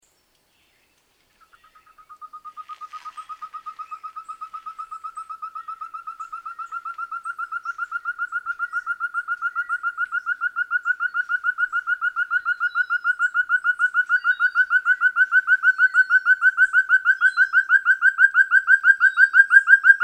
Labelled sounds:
Barred Antthrush (Chamaeza mollissima)
- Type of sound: song
- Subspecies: mollissima
- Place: ACP Abra Patricia-Alto Nieva, San Martín, Peru
- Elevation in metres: 1700
- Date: 2012-10-26 08:00
- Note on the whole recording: song from a bird in response to playback. In this cut the bird was quite close and occasionally visible as it walked along the ground in somewhat stunted and dense cloudforest. A second bird was nearby and also sang at times, but not in this cut